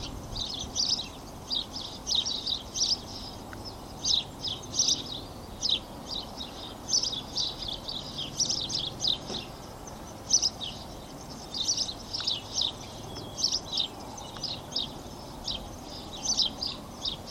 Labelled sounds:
House Sparrow (Passer domesticus)
- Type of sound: call
- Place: Apúlia (near Fão), Esposende, Braga, Portugal
- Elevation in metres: 10
- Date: 2018-02-24 10:00